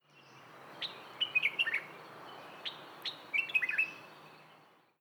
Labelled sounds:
White-eared Bulbul (Pycnonotus leucotis)
- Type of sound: call
- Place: Minab, Hormozgan Province, Iran
- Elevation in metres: 40
- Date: 2019-12-04 06:30